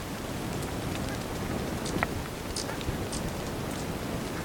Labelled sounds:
Versicolored Emerald (Chrysuronia versicolor)
- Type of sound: call
- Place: Campana scrub and adjacent forest, Colombia
- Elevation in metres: 280
- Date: 2019-08-15 11:39